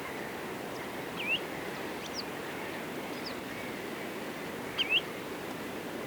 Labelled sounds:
Spotted Redshank (Tringa erythropus)
- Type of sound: flight call
- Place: Rheindelta: Neuer Rhein Mündung, Lagune, Hard, Vorarlberg, Austria
- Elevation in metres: 400
- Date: 2021-04-08 06:05